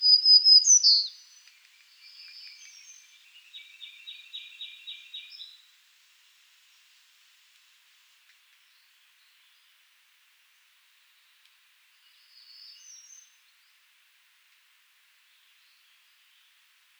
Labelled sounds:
Townsend's Warbler (Setophaga townsendi)
- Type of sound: song